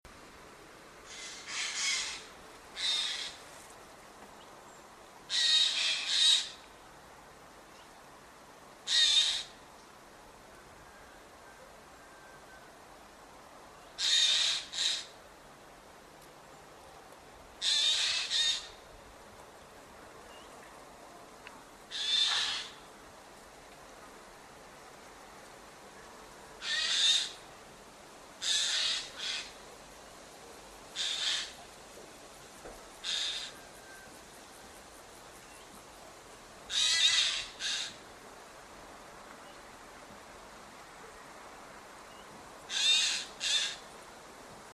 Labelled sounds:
Eurasian Jay (Garrulus glandarius)
- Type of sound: call
- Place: Briteiros (Santo Estêvão), Guimarães, Braga, Portugal
- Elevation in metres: 130
- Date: 2019-09-22 15:56